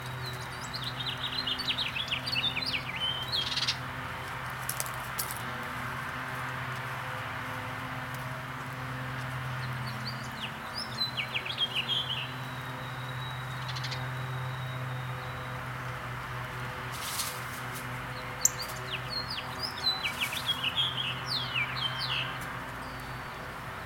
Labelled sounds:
House Finch (Haemorhous mexicanus)
- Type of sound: song
- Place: Rahway, Union County, New Jersey, United States
- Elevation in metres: 10
- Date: 2020-04-11 18:00